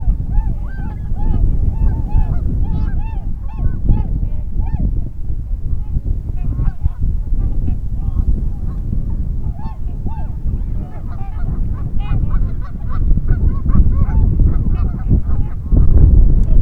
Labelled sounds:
Trumpeter Swan (Cygnus buccinator)
- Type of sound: call
- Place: Swift Dam Area, Pondera County, Montana, United States
- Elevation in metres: 1400
- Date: 2016-11-19 17:28